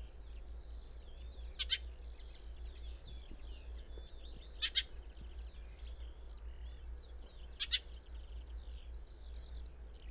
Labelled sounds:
Eurasian Tree Sparrow (Passer montanus)
- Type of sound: call